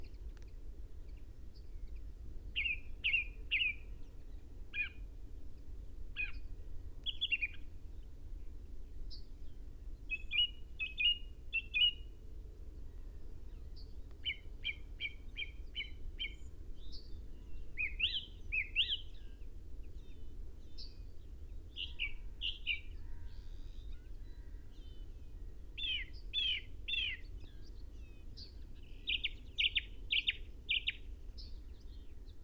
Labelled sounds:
Song Thrush (Turdus philomelos)
- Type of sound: song
- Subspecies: clarkei
- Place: Ryedale District, (near Helperthorpe), North Yorkshire, England, United Kingdom
- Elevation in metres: 80
- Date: 2019-04-02 07:20